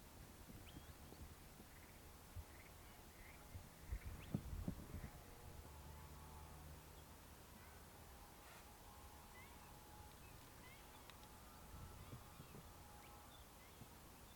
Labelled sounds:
Spotted Crake (Porzana porzana)
- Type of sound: song